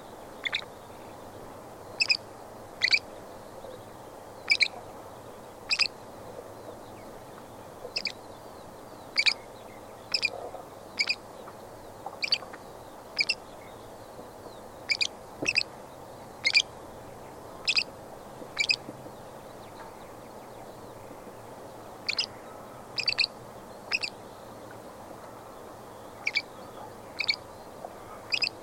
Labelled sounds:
Great Grey Shrike (Lanius excubitor)
- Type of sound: song